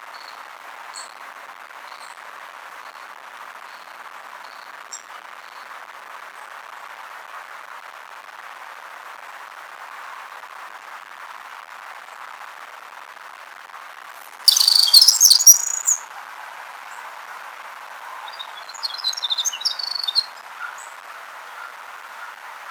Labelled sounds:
Winter Wren (Troglodytes hiemalis)